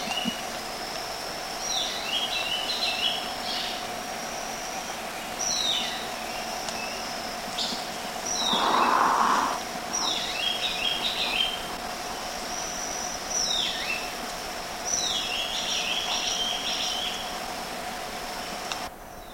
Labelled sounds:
Dusky Broadbill (Corydon sumatranus)
- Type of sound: song